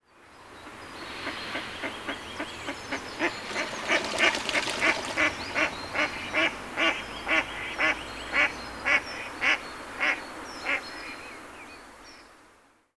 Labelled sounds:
Mallard (Anas platyrhynchos)
- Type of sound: call
- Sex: female
- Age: adult
- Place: Viborg, Viborg Municipality, Central Denmark Region, Denmark
- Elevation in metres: 10
- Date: 2023-03-19 13:38